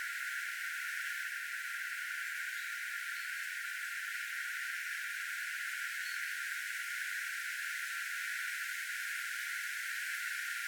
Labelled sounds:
Eurasian Nuthatch (Sitta europaea)
- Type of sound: splits wood nut (córylus avellána) on oak crust